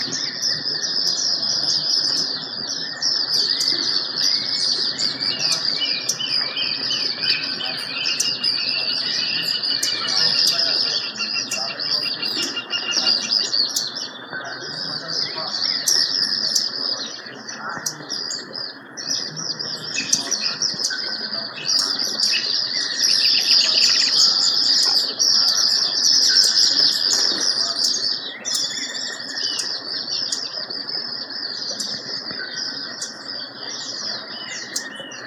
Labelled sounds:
Grey-rumped Swift (Chaetura cinereiventris)
- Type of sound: flight call
- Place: Tapiraí, São Paulo, Brazil
- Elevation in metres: 280
- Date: 2019-08-13 08:30
- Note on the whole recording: Big flock bathing on the lake